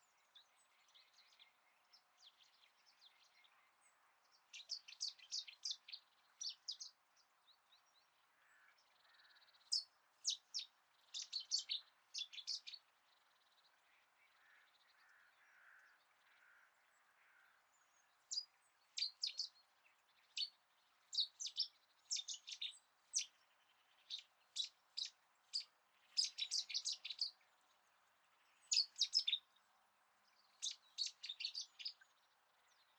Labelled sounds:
Cetti's Warbler (Cettia cetti)